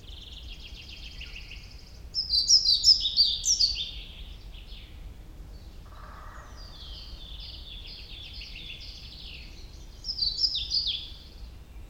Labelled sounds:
European Pied Flycatcher (Ficedula hypoleuca)
- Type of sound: song